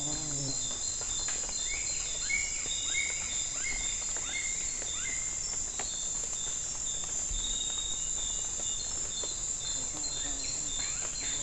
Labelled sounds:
Bar-bellied Woodcreeper (Hylexetastes stresemanni)
- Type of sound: song